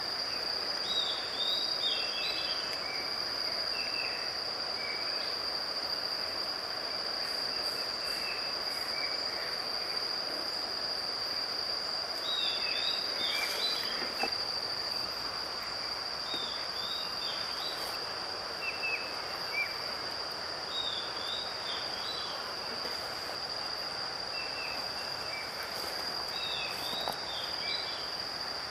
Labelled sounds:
Southern Antpipit (Corythopis delalandi)
- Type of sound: song
- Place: PN Iguacu, Parana state, Brazil
- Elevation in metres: 220
- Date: 2023-11-21 6:27